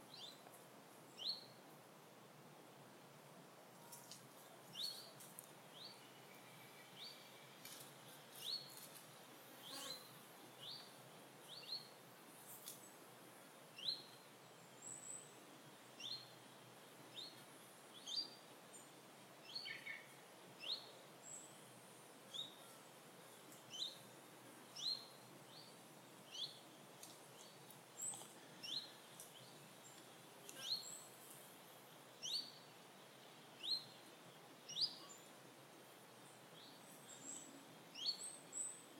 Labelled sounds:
Common Chiffchaff (Phylloscopus collybita)
- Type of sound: call